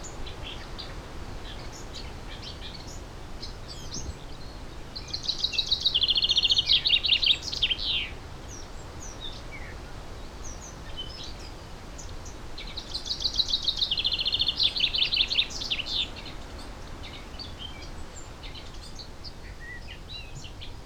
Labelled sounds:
Common Chaffinch (Fringilla coelebs)
- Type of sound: song